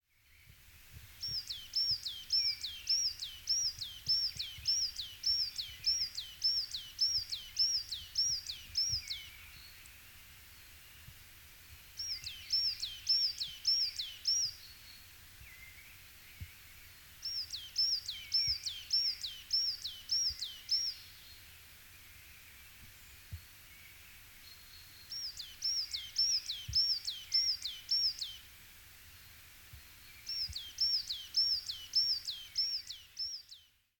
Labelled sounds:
Coal Tit (Periparus ater)
- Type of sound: song
- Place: Arrondissement de Bonneville (near Cordon), Haute-Savoie, Auvergne-Rhône-Alpes, France
- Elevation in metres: 900
- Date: 2024-03-12 11:00